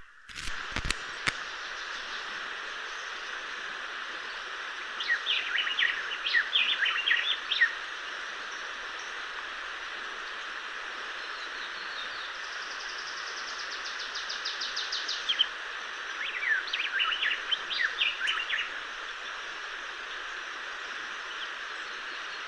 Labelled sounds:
Buff-breasted Wren (Cantorchilus leucotis)
- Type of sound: song